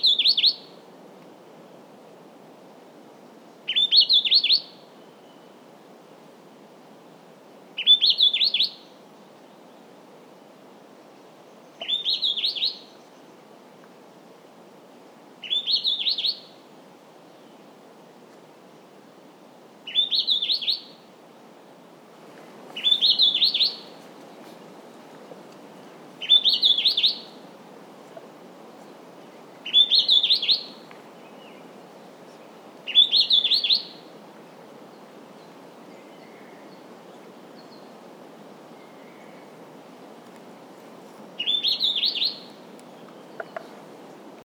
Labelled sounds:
Mishmi Wren-Babbler (Spelaeornis badeigularis)
- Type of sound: song